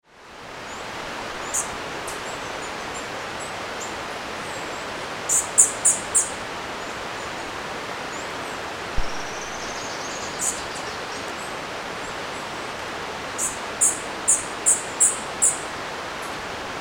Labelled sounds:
Yellow-throated Bush Tanager (Chlorospingus flavigularis)
- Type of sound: call
- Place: San Pedro, Manu Road, Peru
- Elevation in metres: 1350
- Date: 2011-09-21 12:58
- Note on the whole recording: Two different call types. Foraging about 3 m. off ground inside forest with mixed flock. Line issues from 45 s